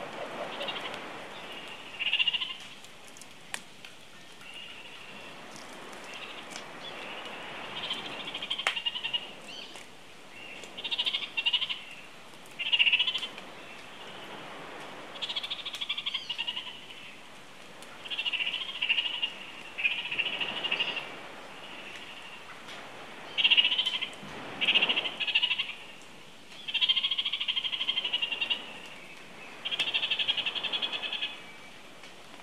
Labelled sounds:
Red-crowned Parakeet (Cyanoramphus novaezelandiae)